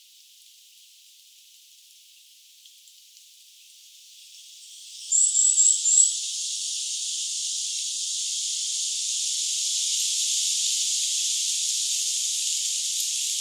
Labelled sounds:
Goldcrest (Regulus regulus)
- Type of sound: call